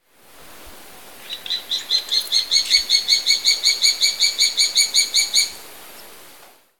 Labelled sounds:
Fiji Goshawk (Accipiter rufitorques)
- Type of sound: call
- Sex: female
- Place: Rakiraki (near Volivoli), Ra, Western Division, Fiji
- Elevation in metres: 30
- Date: 2017-05-02 09:30